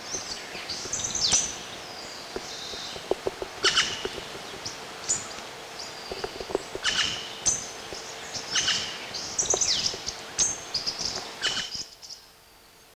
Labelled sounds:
White-headed Brushfinch (Atlapetes albiceps)